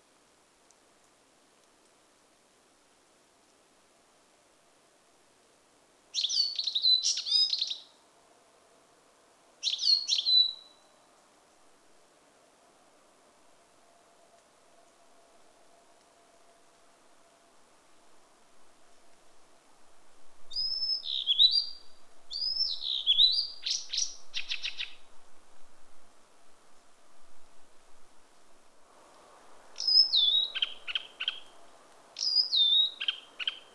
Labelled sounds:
Blyth's Reed Warbler (Acrocephalus dumetorum)